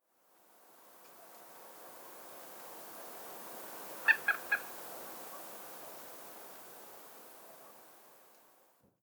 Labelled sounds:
Common Moorhen (Gallinula chloropus)
- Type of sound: aberrant, flight call, nocturnal flight call
- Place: Ida Gerhard, Netherlands
- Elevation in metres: 10
- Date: 2021-07-22 00:05